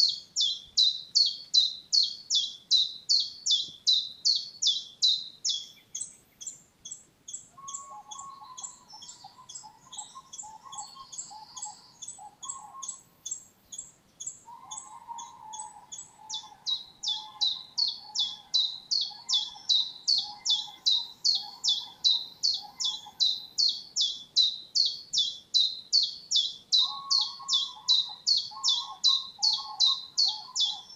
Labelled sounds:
Common Chiffchaff (Phylloscopus collybita)
- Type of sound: song